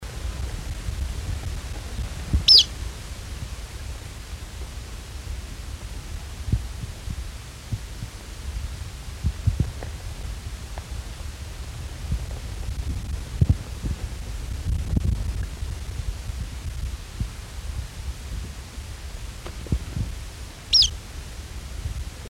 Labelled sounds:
White-browed Chat-Tyrant (Ochthoeca leucophrys)
- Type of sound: call, natural
- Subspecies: leucophrys
- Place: Chuquisaca: Cerro Huayra Huasi, Bolivia
- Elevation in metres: 3450
- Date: 1995-04-12 08:55
- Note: Arid Polylepis scrub. Ref.: NK CXIIA 411-418